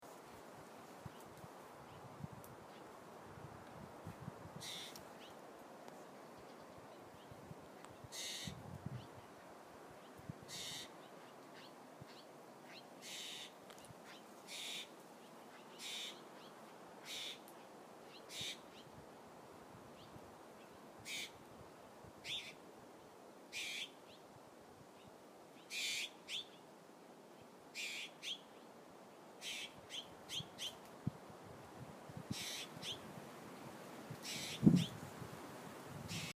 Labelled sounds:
Mexican Jay (Aphelocoma wollweberi)
- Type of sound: alarm call
- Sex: female
- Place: Carrie Nation Mine Trail, Santa Cruz County, Arizona, United States
- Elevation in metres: 1800
- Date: 2016-05-20 14:00
- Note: Female incubating and apparently alarm calling at our somewhat close presence while extended family of Jays calls back and forth in background